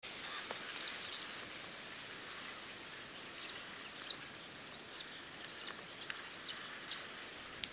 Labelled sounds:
Tawny Pipit (Anthus campestris)
- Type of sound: flight call
- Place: Madayi, Kannur, Kerala, India
- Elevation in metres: 10
- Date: 2014-09-23 10:30